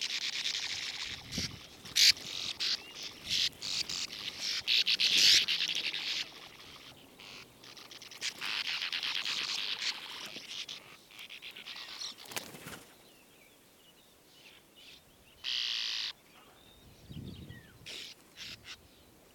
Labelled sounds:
Sand Martin (Riparia riparia)